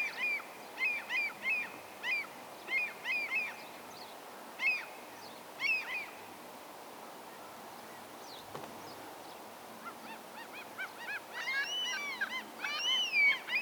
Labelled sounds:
Common Gull (Larus canus)
- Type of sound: call